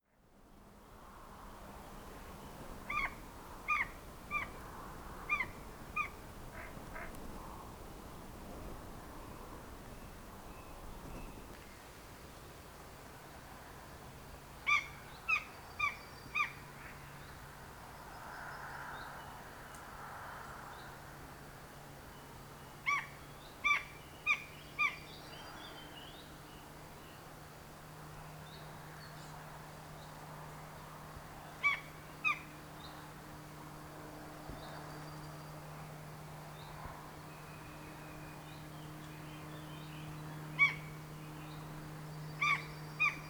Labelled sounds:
Eurasian Jay (Garrulus glandarius)
- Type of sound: call
- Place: Naturpark Stromberg-Heuchelberg, Baden-Württemberg, Germany
- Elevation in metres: 360
- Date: 2017-06-17 19:38
- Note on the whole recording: Perched on oak tree. Edge of forest. Probably same bird as XC376151